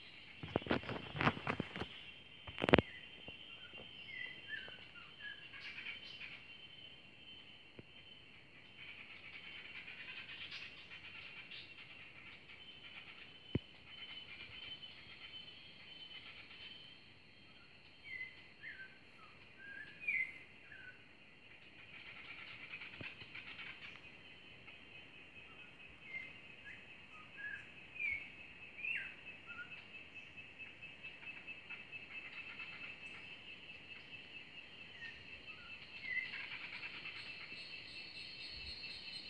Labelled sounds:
Sooty Ant Tanager (Habia gutturalis)